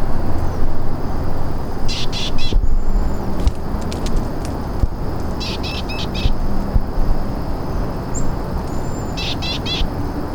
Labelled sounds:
Black-capped Chickadee (Poecile atricapillus)